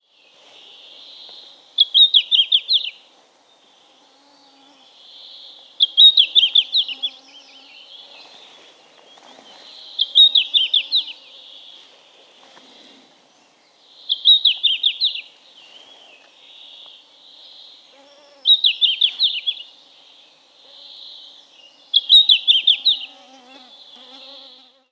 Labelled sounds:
Red-flanked Bluetail (Tarsiger cyanurus)
- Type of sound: song
- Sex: male
- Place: Dorotea Municipality, Västerbottens län, Sweden
- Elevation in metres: 600
- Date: 2021-06-20 16:00